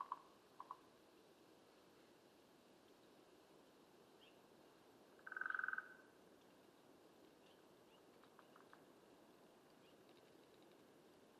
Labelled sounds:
Arizona Woodpecker (Leuconotopicus arizonae)
- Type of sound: drumming